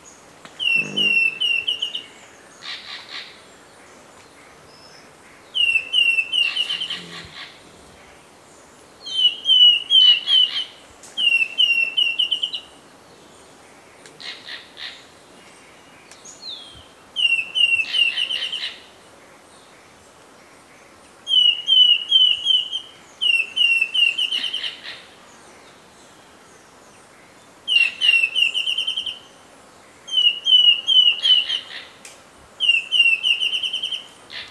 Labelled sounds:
Recurve-billed Bushbird (Clytoctantes alixii)
- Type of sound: song